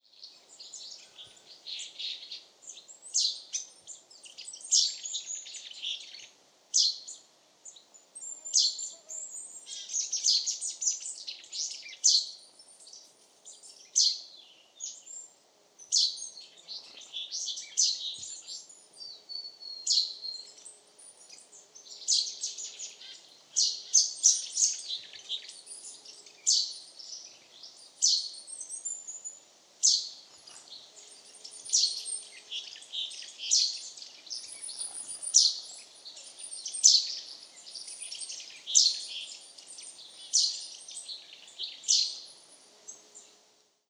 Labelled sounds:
Willow Tit (Poecile montanus)
- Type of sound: call
- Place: Bäcksjön, Umeå, Västerbottens län, Sweden
- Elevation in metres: 70
- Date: 2019-07-07 10:00
- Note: Calls from Common Chaffinch